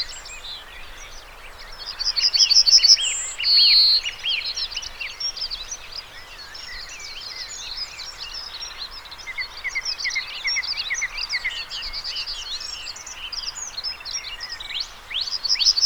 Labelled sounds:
Yellowhammer (Emberiza citrinella)
- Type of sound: song